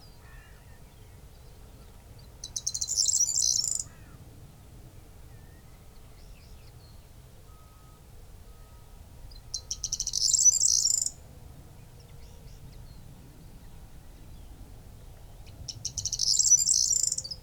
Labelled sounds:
Corn Bunting (Emberiza calandra)
- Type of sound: song
- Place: Ryedale District (near Helperthorpe), North Yorkshire, England, United Kingdom
- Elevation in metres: 90
- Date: 2016-04-23 06:30